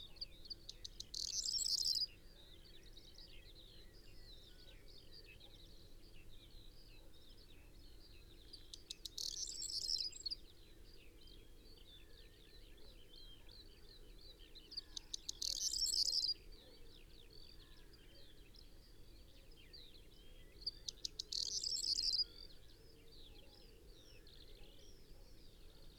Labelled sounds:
Corn Bunting (Emberiza calandra)
- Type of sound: song